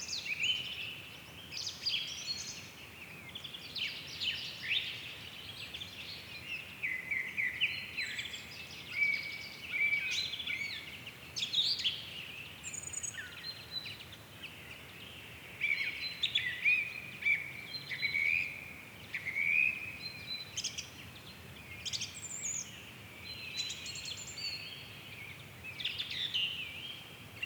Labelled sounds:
Song Thrush (Turdus philomelos)
- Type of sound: song